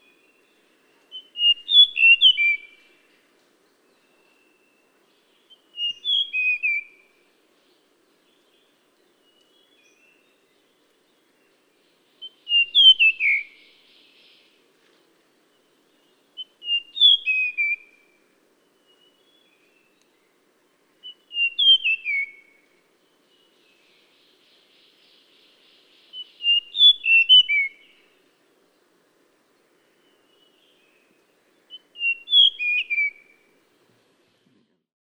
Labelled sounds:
Olive-flanked Ground Robin (Cossypha anomala)
- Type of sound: song